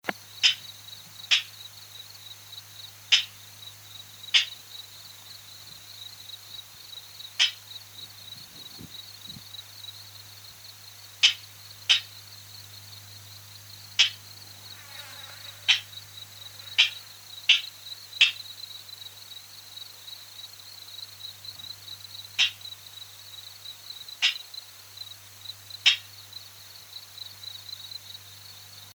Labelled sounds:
Ridgway's Rail (Rallus obsoletus)
- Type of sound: call
- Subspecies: yumanensis
- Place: Amargosa Valley, Nye County, Nevada, United States
- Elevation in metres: 700
- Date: 2018-05-29 08:30
- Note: About 30ft away in large cattail marsh. Doing a bird survey (not specifically for RIRA) and used playback once to confirm presence because I thought I heard it from far off but wasn't certain